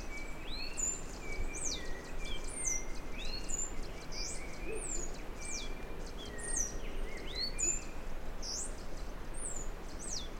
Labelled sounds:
Grey-browed Brushfinch (Arremon assimilis)
- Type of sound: song